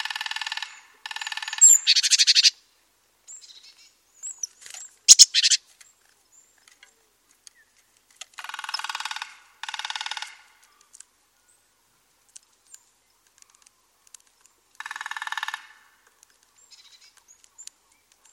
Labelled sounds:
Lesser Spotted Woodpecker (Dryobates minor)
- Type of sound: drumming